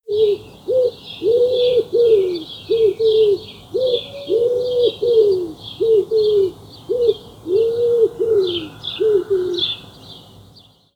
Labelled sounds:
Common Wood Pigeon (Columba palumbus)
- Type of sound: song
- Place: Gemeinde Frauenkirchen (near Frauenkirchen), Neusiedl am See, Burgenland, Austria
- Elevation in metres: 120
- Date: 2021-06-19 05:00